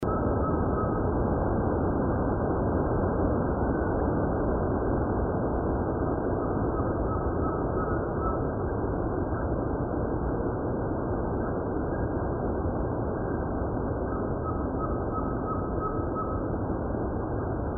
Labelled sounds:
Bar-tailed Trogon (Apaloderma vittatum)
- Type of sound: call
- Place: Chowo Forest patch, Nyika NP, Malawi
- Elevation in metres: 2200
- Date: 2017-11-30 10:00